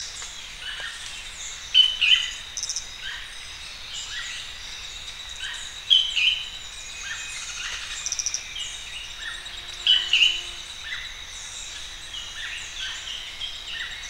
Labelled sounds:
Ferruginous Antbird (Drymophila ferruginea)